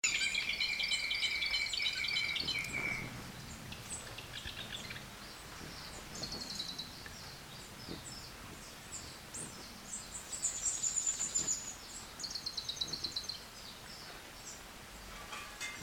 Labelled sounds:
Scarlet-bellied Mountain Tanager (Anisognathus igniventris)
- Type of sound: call, song
- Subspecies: erythrotus
- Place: Reserva Yanacocha, Volcan Pichincha, Pichincha, Ecuador
- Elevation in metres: 3500
- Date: 2017-01-19 10:00